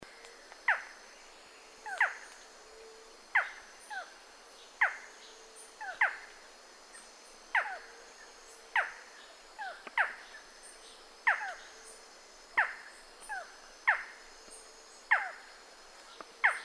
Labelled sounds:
Barred Forest Falcon (Micrastur ruficollis)
- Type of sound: chamado
- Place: Área 4 - Consultoria Terracal, Guadalupe-PI, Piauí, Brazil
- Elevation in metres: 160
- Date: 2015-03-15 06:00